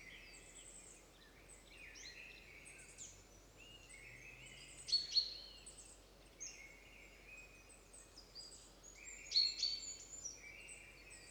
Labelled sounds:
Common Chaffinch (Fringilla coelebs)
- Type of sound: call